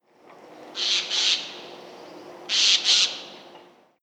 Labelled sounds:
Eurasian Jay (Garrulus glandarius)
- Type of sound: call
- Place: Lescure-d'Albigeois, Tarn, Occitanie, France
- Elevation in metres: 150
- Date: 2020-02-13 13:15